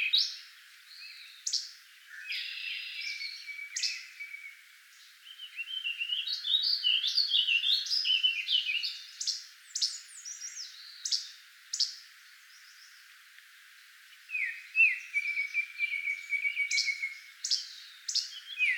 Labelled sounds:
Warbling Vireo (Vireo gilvus)
- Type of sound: song